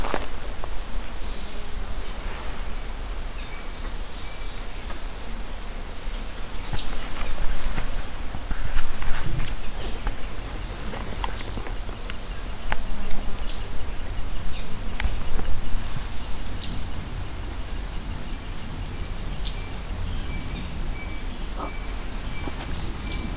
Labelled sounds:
Tropical Parula (Setophaga pitiayumi)
- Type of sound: call, song
- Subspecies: inornata
- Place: El Copal Reserve, Costa Rica
- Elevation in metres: 1000
- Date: 2020-03-12 10:30